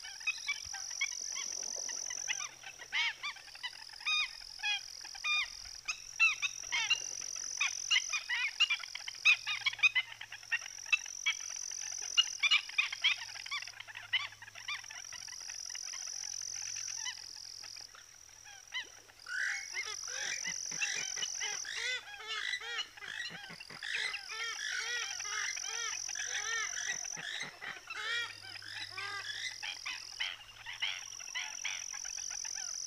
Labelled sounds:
Black-winged Stilt (Himantopus himantopus)